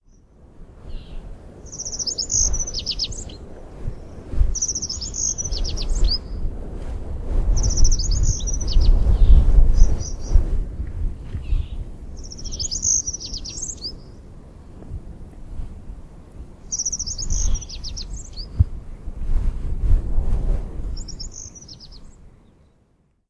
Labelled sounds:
Kozlov's Accentor (Prunella koslowi)
- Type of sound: song
- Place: Dalanzadgad, Omnogovi, Mongolia
- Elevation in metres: 1800
- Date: 2013-05-10 06:30